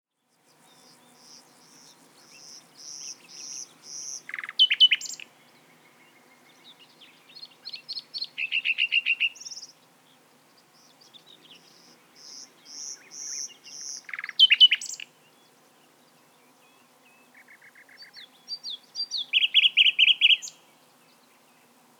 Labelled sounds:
Common Nightingale (Luscinia megarhynchos)
- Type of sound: song
- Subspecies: africana
- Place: Darkesh, Maneh Va Samalqan, North Khorasan Province, Iran
- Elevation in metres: 1200
- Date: 2022-04-29 16:25